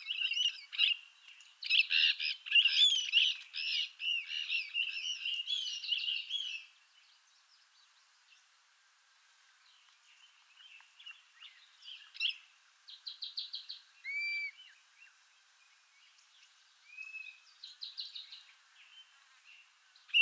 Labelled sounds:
Dusky-capped Flycatcher (Myiarchus tuberculifer)